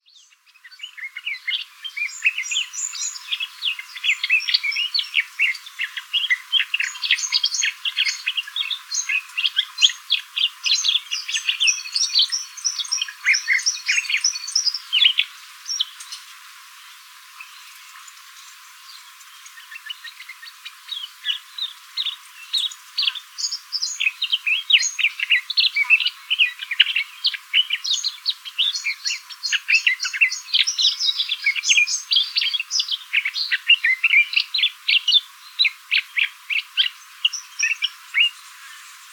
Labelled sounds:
Garden Warbler (Sylvia borin)
- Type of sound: song
- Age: adult
- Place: City of Matlosana (near Klerksdorp), Southern DC, North West, South Africa
- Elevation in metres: 1300
- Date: 2021-01-17 14:30
- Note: Calling from tree in suburban garden